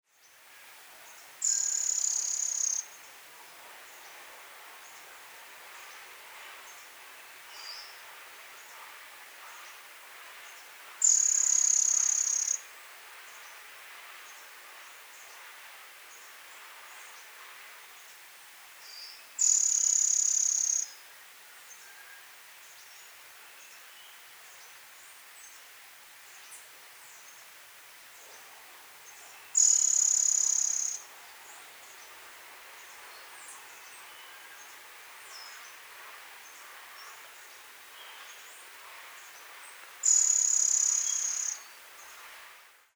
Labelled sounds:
White-sided Flowerpiercer (Diglossa albilatera)
- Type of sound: song
- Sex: male
- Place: Reserva Rio Blanco, Aguas de Manizales, Manizales, Colombia
- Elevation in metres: 2200
- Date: 2017-02-05 07:19
- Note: Singing from a small bush. Habitat: garden